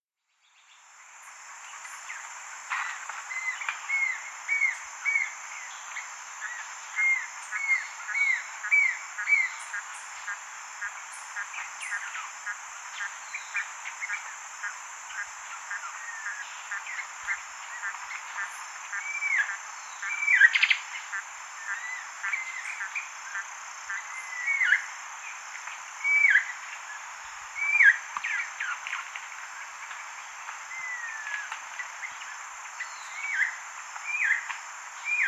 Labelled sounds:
Ihering's Antwren (Myrmotherula iheringi)
- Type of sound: song
- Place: Pantiacolla Lodge, Madre de Dios, Peru
- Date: 2009-07-29 09:00
- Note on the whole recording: ID certainty 100%. (Archiv. tape 546 side A track 98 seq. A)